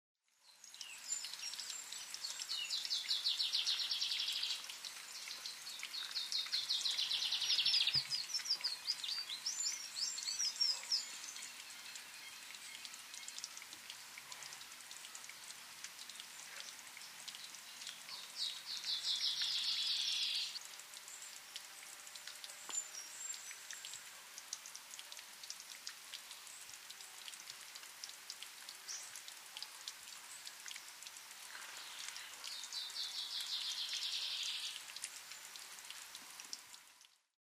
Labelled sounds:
Black-crested Warbler (Myiothlypis nigrocristata)
- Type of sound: song
- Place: Parque Nacional Natural Chingaza, Cundinamarca, Colombia
- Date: 2021-11-25 07:30